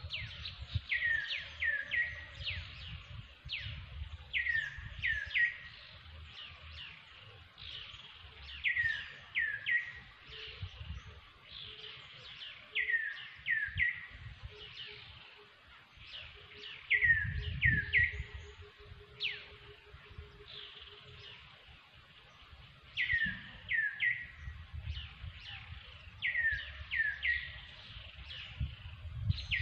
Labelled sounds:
African Emerald Cuckoo (Chrysococcyx cupreus)
- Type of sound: song